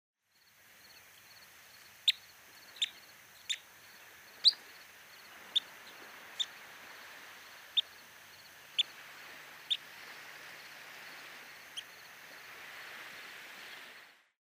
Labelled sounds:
Wilson's Plover (Charadrius wilsonia)
- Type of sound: call, flight call
- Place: south Jekyll Island, Glynn County, Georgia, United States
- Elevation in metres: 0
- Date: 2015-07-05 06:53
- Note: from pair on shore, in flight except for first few calls